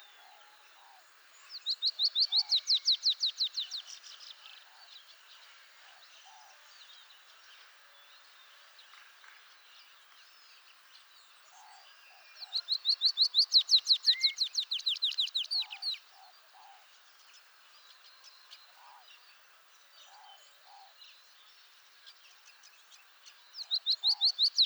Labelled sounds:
Cinnamon-rumped Seedeater (Sporophila torqueola)
- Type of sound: song
- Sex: male
- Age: adult
- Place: Iztapalapa (near Ciudad de México), Ciudad de México, Mexico
- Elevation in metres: 2200
- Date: 2023-07-21 09:12